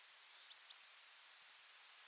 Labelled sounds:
Western Yellow Wagtail (Motacilla flava)
- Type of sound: flight call
- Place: Santans, Jura, Bourgogne-Franche-Comté, France
- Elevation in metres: 220
- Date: 2021-05-01 07:00